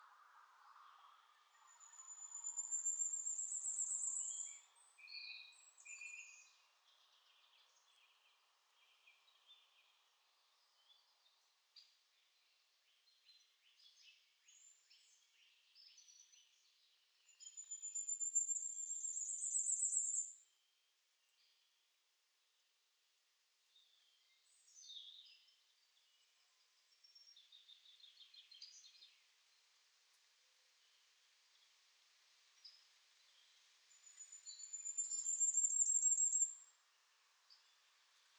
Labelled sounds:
Common Firecrest (Regulus ignicapilla)
- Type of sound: song
- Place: Rochefort-en-Yvelines, Yvelines, Île-de-France, France
- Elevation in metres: 110
- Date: 2020-05-16 21:00